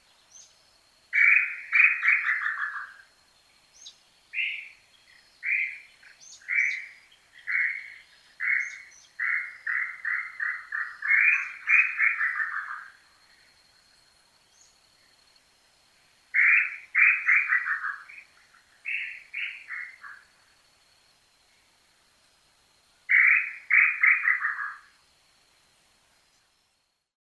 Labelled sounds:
Tataupa Tinamou (Crypturellus tataupa)
- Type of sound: Song